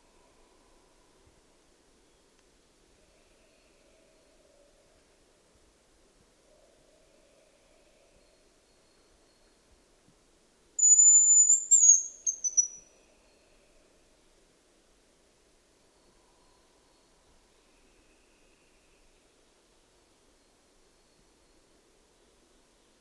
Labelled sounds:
Hazel Grouse (Tetrastes bonasia)
- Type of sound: song